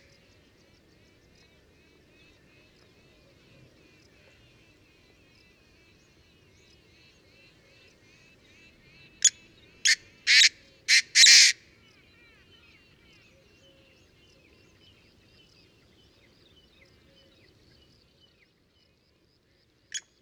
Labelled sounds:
Painted Francolin (Francolinus pictus)
- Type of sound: call